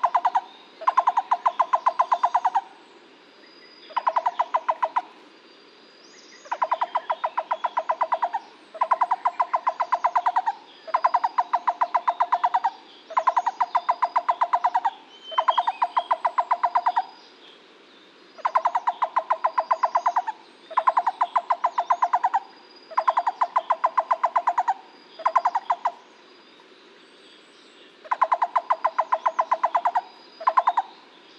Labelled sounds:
Chinese Barbet (Psilopogon faber)
- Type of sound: song